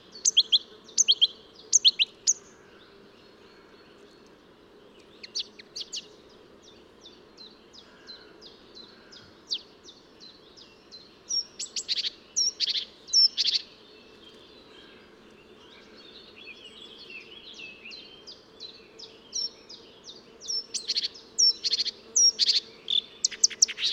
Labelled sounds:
Marsh Warbler (Acrocephalus palustris)
- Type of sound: song